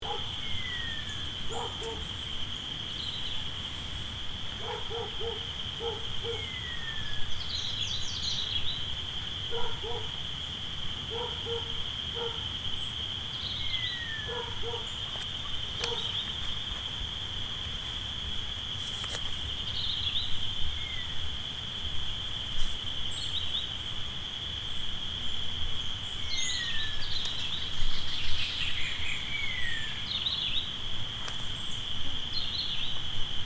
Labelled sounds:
Black-winged Saltator (Saltator atripennis)
- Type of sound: song
- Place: Andes, Heliconia, Antioquia, Colombia
- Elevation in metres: 1900
- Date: 2017-07-02 07:30
- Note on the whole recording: Same group as XC494312, but one minute later